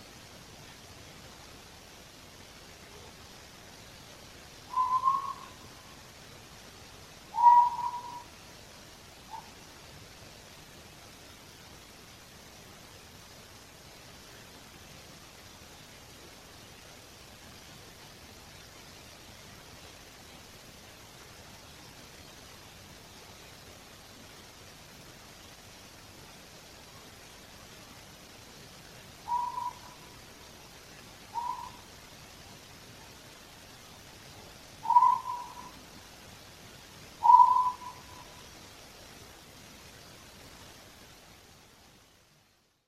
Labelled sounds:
Tawny Owl (Strix aluco)
- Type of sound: call